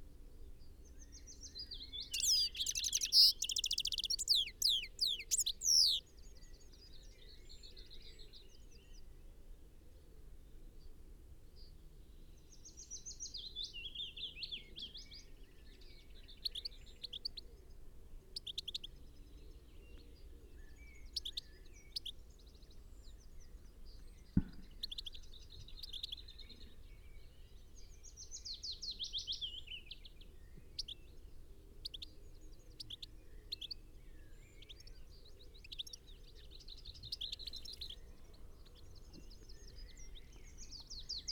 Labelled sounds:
European Goldfinch (Carduelis carduelis)